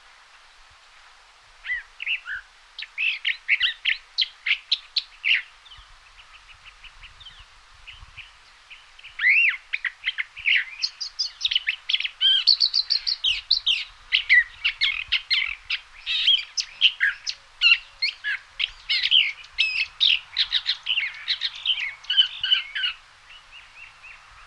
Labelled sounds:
California Thrasher (Toxostoma redivivum)
- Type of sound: song